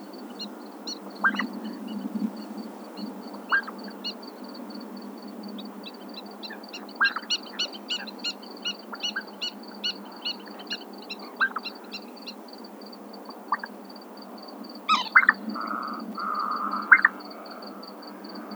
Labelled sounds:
Lichtenstein's Sandgrouse (Pterocles lichtensteinii)